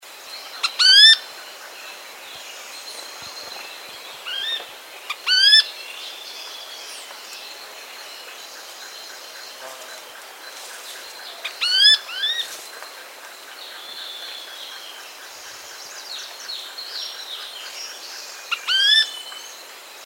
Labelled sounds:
Rufous Spinetail (Synallaxis unirufa)
- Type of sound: song
- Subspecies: unirufa
- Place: Cabañas San Isidro, Cosanga, Napo, Ecuador
- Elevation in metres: 2100
- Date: 2001-11-13 06:30